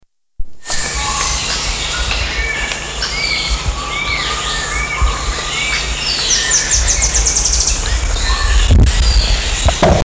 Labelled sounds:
Chestnut-shouldered Antwren (Euchrepomis humeralis)
- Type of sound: song
- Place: Manu Wildlife Centre, Madre de Dios, Peru
- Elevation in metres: 320